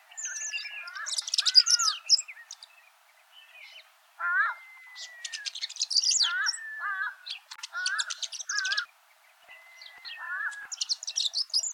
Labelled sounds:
Cinnamon-breasted Bunting (Emberiza tahapisi)
- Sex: male
- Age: adult
- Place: City of Matlosana, Southern DC, North West, South Africa
- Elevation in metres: 1500
- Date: 2020-10-03 08:30
- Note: Calling from small bushes alongside small stream